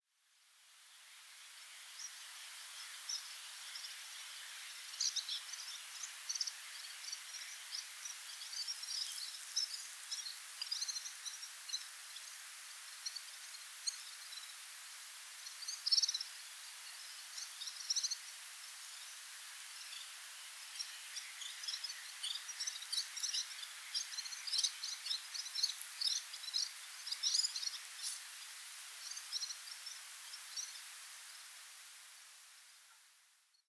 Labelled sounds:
Red-fronted Serin (Serinus pusillus)
- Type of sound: call, flight call
- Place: Stepantsminda, Mtskheta-Mtianeti, Georgia
- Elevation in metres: 2100
- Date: 2021-09-20 08:30